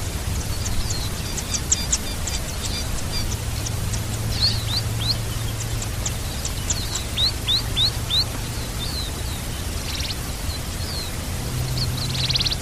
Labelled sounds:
Grey-backed Cisticola (Cisticola subruficapilla)
- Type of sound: song